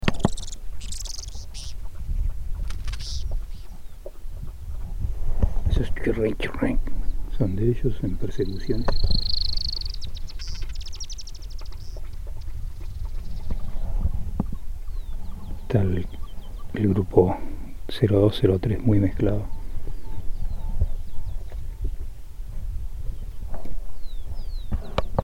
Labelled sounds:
Buff-winged Cinclodes (Cinclodes fuscus)
- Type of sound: call
- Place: Reserva 25 de Mayo (El Calafate), Santa Cruz, Argentina
- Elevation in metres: 800
- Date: 2016-12-10 00:00
- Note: López-Lanús (2019) Buff-winged Cinclodes. BLL491/011 (TDA,TAD,SI)